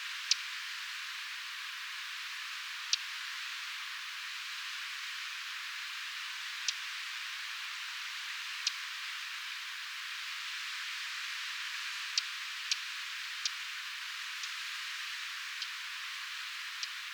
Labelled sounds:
Dusky Warbler (Phylloscopus fuscatus)
- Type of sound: call
- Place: Baikal Ringing Station, Tankhoy, Irkutsk, Russian Federation
- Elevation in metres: 440
- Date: 2018-05-24 10:41